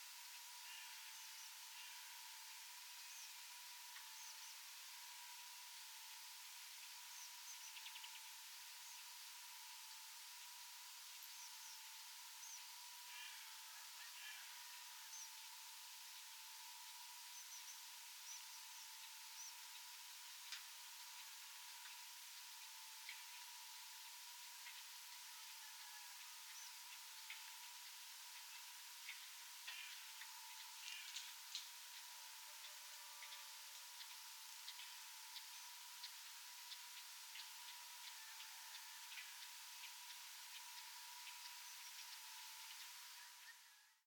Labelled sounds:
Tree Pipit (Anthus trivialis)
- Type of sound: nocturnal flight call